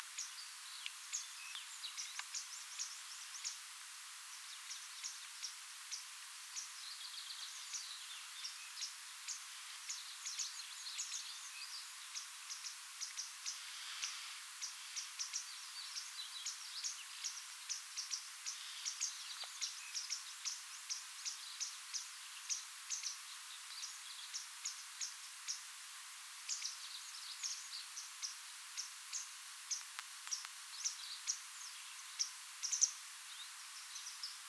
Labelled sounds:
Grey Wagtail (Motacilla cinerea)
- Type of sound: song
- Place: Rechka Mishiha village at Baikal Ringing Station, Tankhoy, Irkutsk, Russian Federation
- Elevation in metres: 461
- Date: 2018-05-26 06:19